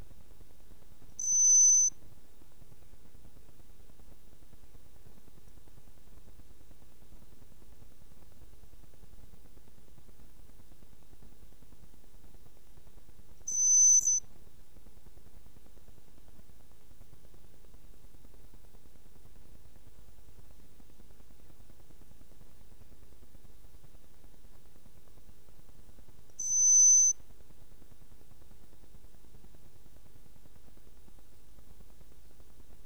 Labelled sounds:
Sonotrella bicolor
- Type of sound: calling song
- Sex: male
- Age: adult
- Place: Prachuap Khiri Khan, Nam Tok Pala-U, Thailand
- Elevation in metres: 350
- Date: 1993-09-20 22:00
- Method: studio recording
- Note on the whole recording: Filename: 1583caly.wav; light: dark; tape no.: KW70; filter: not filtered; Daueraufnahme, Pfeifen